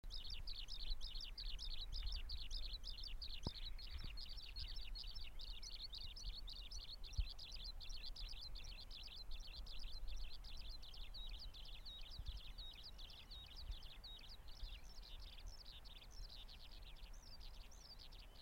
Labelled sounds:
Oriental Skylark (Alauda gulgula)
- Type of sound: song
- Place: Chinna Kallar, Coimbatore, Tamil Nadu, India
- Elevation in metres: 2000
- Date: 2018-03-29 17:00